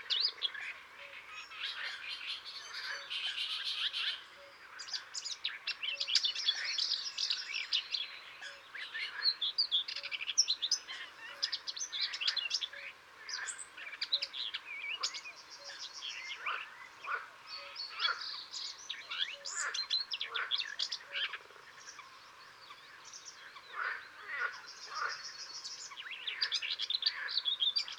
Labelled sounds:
Common Whitethroat (Curruca communis)
- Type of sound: song